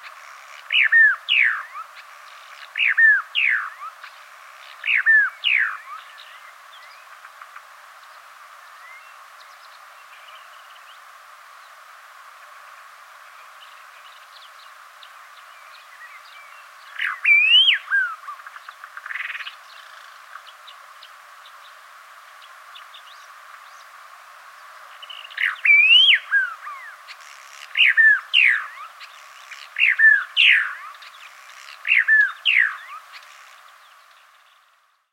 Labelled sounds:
Black-crowned Tchagra (Tchagra senegalus)
- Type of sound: song